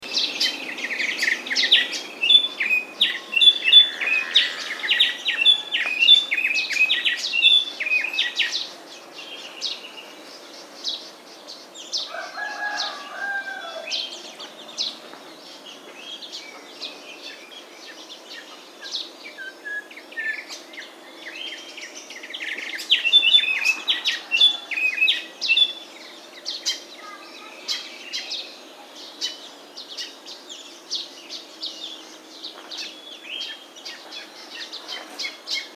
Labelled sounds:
Cinnamon-tailed Fantail (Rhipidura fuscorufa)
- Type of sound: song
- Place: south of Tepa, Babar, Maluku, Indonesia
- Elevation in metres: 10
- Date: 2013-10-27 07:48